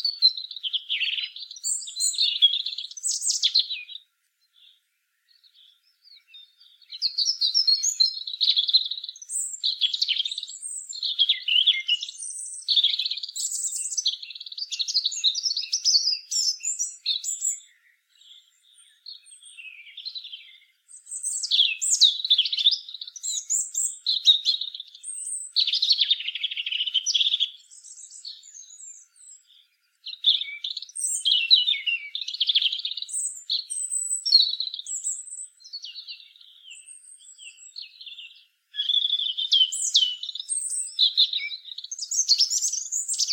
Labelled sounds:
European Robin (Erithacus rubecula)
- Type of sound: song